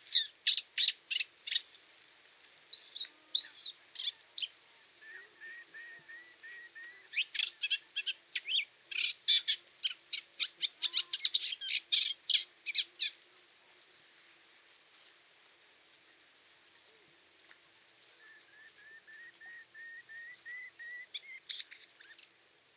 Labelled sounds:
Moustached Warbler (Acrocephalus melanopogon)
- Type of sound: song